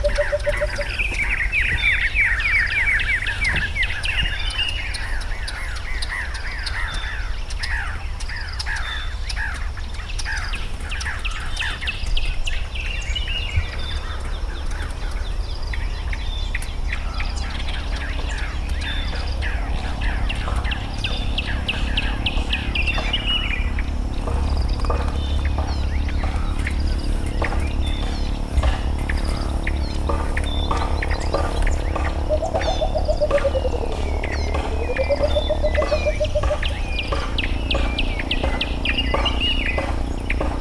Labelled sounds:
White-browed Coucal (Centropus superciliosus)
- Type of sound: song